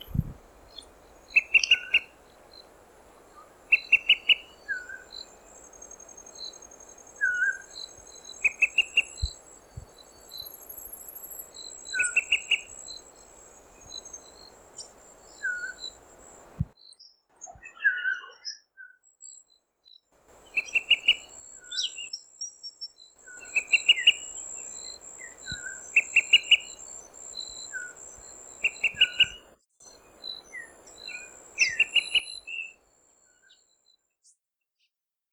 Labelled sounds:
Olive-sided Flycatcher (Contopus cooperi)
- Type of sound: call
- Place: Esquipulas, Quepos. Puntarenas, Costa Rica
- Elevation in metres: 260
- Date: 2020-04-09 16:00